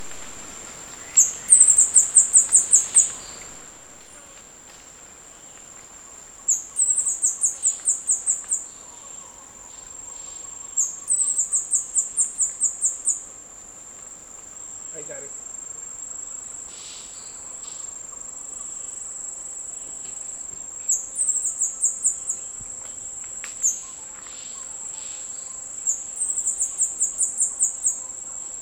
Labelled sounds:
White-chinned Sapphire (Chlorestes cyanus)
- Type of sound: song
- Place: São Sebastião do Passé, São Sebastião do Passé, Bahia, Brazil
- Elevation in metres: 160
- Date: 2017-10-30 09:00